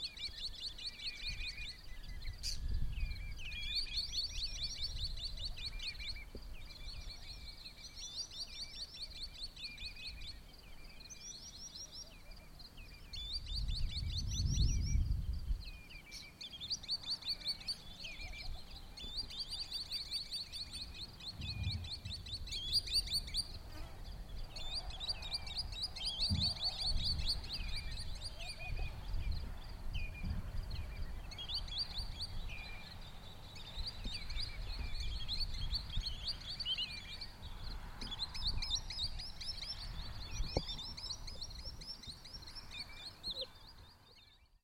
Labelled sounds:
Green Sandpiper (Tringa ochropus)
- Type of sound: flight call